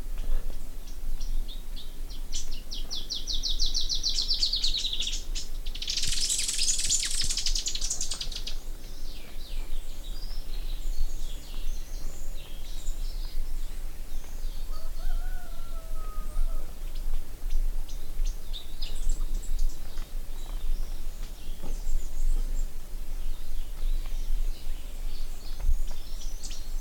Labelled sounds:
Black-crested Warbler (Myiothlypis nigrocristata)